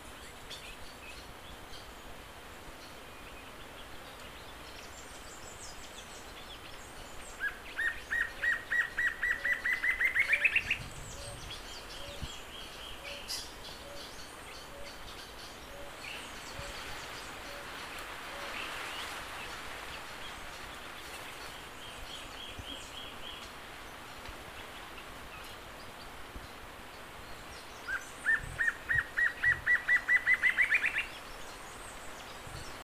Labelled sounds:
Black-crested Antshrike (Sakesphorus canadensis)
- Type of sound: song